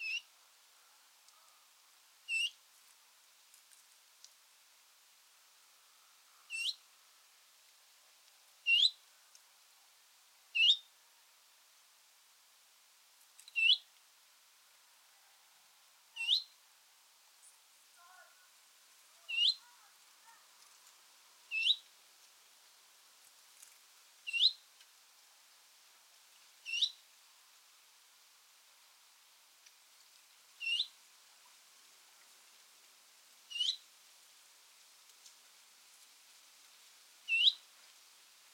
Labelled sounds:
Willow Warbler (Phylloscopus trochilus)
- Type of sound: call